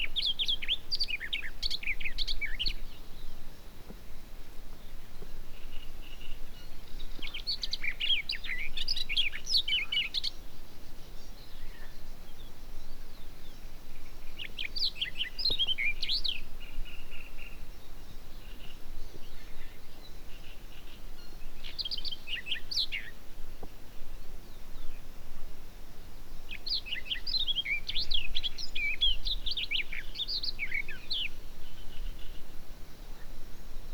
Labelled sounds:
Barred Warbler (Curruca nisoria)
- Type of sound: song